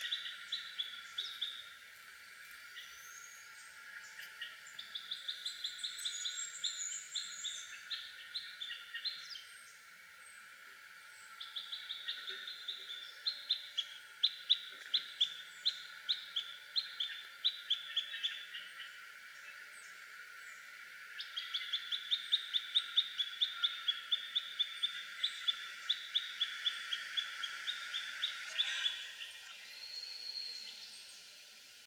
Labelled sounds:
White-throated Tyrannulet (Mecocerculus leucophrys)
- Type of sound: song